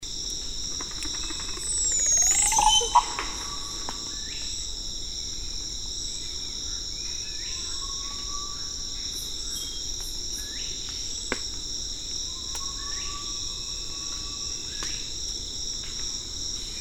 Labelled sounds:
Olive Oropendola (Psarocolius bifasciatus)
- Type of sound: song
- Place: Parque Nacional da Amazônia, Brazil
- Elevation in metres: 90
- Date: 2000-09-07 09:03
- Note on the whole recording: Uruá trail - terra firme forest - natural voc. of bird displaying beside nest in 30m tree